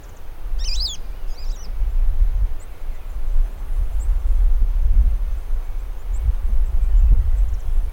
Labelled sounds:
Streaky Seedeater (Crithagra striolata)
- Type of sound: masl approx call
- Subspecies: striolata
- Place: Castle Lodge Mount Kenya, Kenya
- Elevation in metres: 2100
- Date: 2023-04-04 17:30